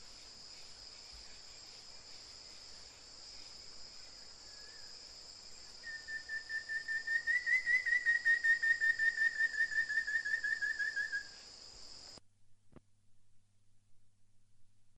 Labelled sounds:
Rufous-fronted Antthrush (Formicarius rufifrons)
- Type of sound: song